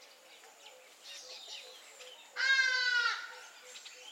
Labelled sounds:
Hadada Ibis (Bostrychia hagedash)
- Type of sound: flight call
- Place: West Gonja, Northern Region, Ghana
- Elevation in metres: 240
- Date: 2023-01-07 07:30